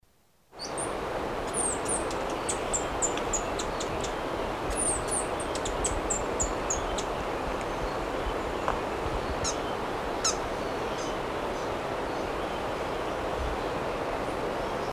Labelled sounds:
Buff-winged Starfrontlet (Coeligena lutetiae)
- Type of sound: call, song
- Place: El Bosque, Reserva Zona Alta Rio Quindio, Quindio, Colombia
- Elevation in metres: 3100
- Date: 1998-11-19 09:00
- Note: Perched (song) and after in flight (call)